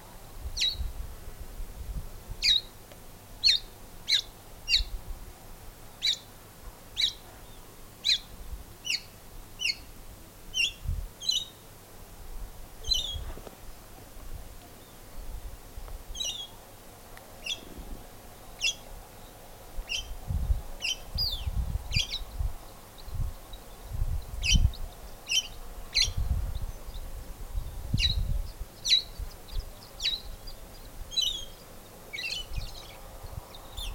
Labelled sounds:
Sooty Thrush (Turdus nigrescens)
- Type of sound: song